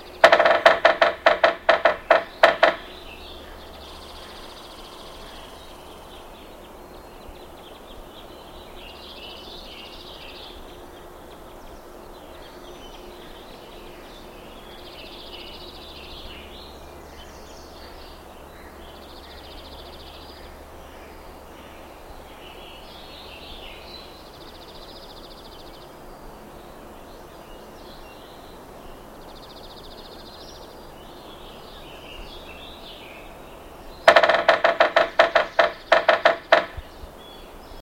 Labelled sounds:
Red-naped Sapsucker (Sphyrapicus nuchalis)
- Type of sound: drumming